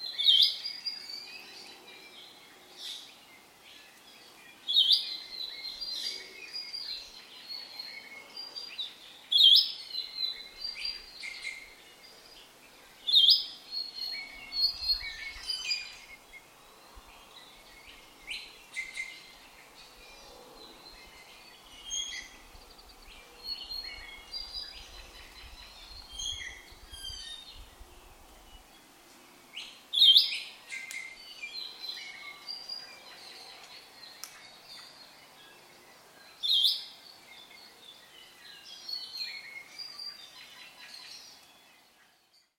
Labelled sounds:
Akiapolaau (Hemignathus wilsoni)
- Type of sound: call